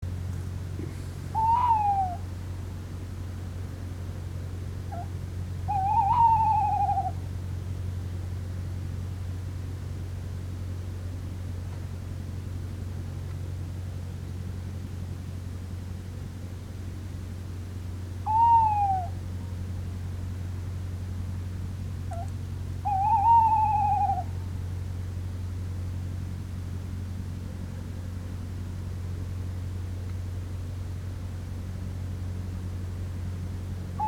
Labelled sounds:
Tawny Owl (Strix aluco)
- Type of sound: song
- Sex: male
- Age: adult
- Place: Novinskiy, Kamyzyaksky District, Astrakhanskaya oblast', Russian Federation
- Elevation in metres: -30
- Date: 2021-09-27 22:30